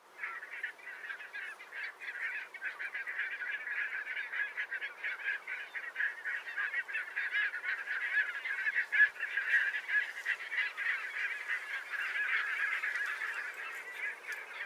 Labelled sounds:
Barnacle Goose (Branta leucopsis)
- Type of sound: call
- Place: Doelpolder, Doel, Oost-Vlaanderen, Belgium
- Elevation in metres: 0
- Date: 2017-02-05 12:00